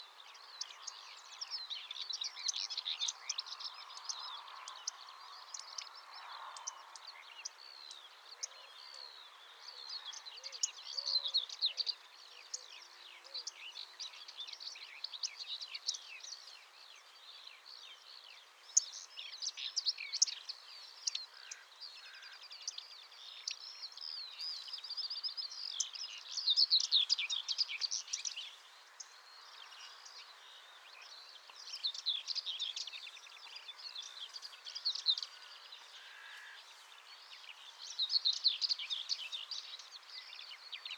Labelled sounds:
Yellowhammer (Emberiza citrinella)